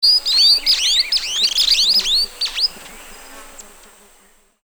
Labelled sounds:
White-throated Jacamar (Brachygalba albogularis)
- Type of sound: canto
- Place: Ramal do Noca, Brazil
- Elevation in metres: 200
- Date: 2018-07-16 13:00